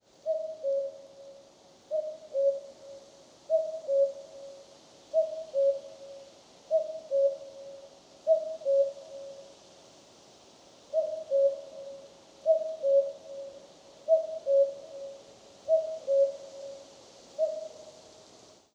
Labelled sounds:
Common Cuckoo (Cuculus canorus)
- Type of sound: song
- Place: Bäcksjön, Umeå, Västerbottens län, Sweden
- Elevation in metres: 70
- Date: 2019-07-07 10:00